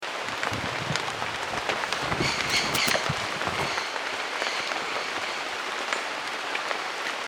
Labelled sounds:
Fiery-shouldered Parakeet (Pyrrhura egregia)
- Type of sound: flight call
- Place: Uiramutã, State of Roraima, Brazil
- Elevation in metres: 1600
- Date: 2019-12-11 07:00